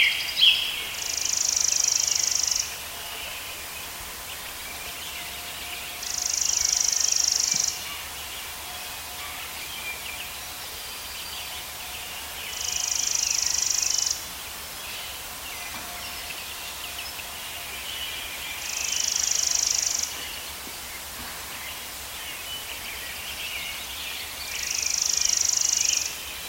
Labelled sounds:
Chipping Sparrow (Spizella passerina)